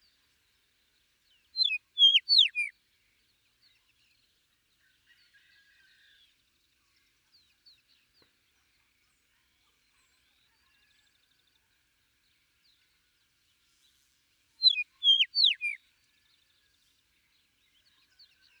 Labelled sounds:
Eastern Meadowlark (Sturnella magna)
- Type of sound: song
- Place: San agustin Etla, Pequeña colina, Mexico
- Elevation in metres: 1700
- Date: 2021-03-15 08:00